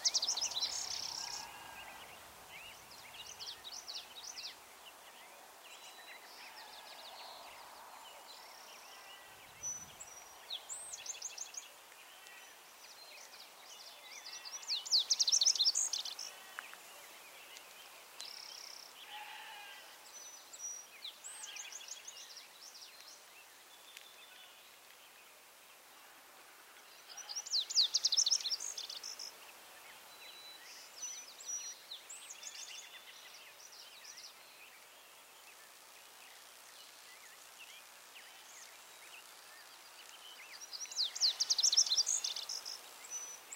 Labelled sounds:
Lazuli Bunting (Passerina amoena)
- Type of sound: song